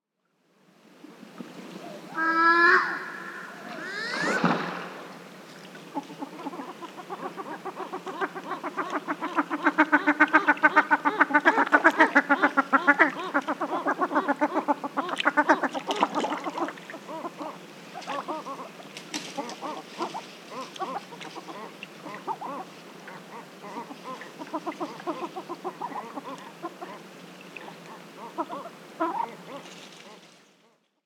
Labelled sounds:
Maned Duck (Chenonetta jubata)
- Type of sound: call
- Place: Dunn's Swamp, Wollemi National Park, New South Wales, Australia
- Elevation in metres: 650
- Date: 2016-10-24 03:30
- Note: Several birds interacting at night